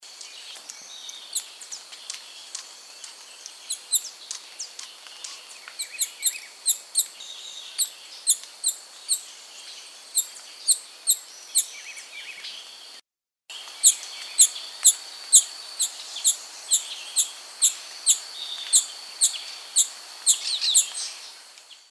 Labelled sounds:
Versicolored Emerald (Chrysuronia versicolor)
- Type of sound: song
- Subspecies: versicolor
- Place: Ubatuba, SP. Corcovado, Brazil
- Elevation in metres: 40
- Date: 1997-12-06 06:31
- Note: Secondary scrub on the foothills of the coastal escarpment